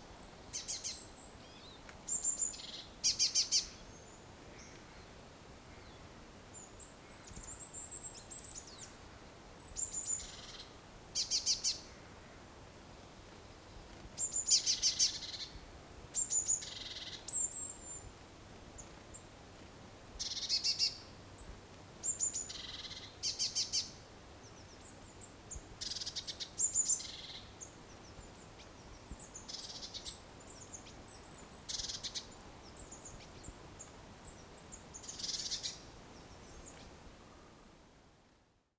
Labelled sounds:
Eurasian Blue Tit (Cyanistes caeruleus)